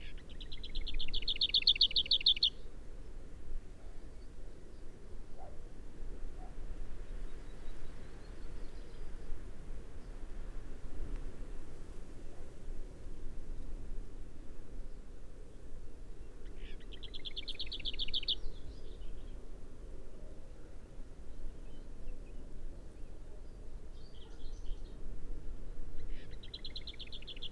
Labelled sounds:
Lesser Whitethroat (Curruca curruca)
- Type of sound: song